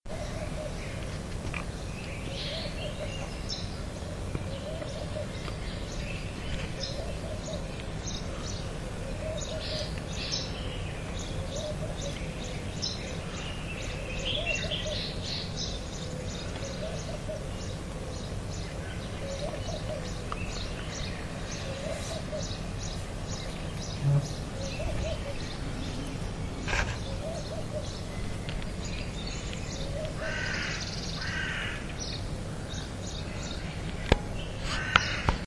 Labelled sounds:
Laughing Dove (Spilopelia senegalensis)
- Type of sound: song
- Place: Herzliya Pituach, Israel
- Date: 2011-04-17 8:00